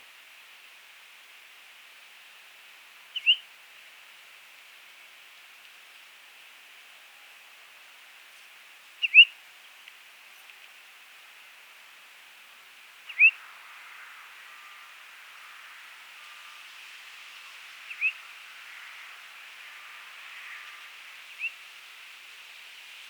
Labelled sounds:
Spotted Redshank (Tringa erythropus)
- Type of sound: call, flight call
- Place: Oosterend, Texel, Noord-Holland, Netherlands
- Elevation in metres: 0
- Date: 2022-10-15 08:04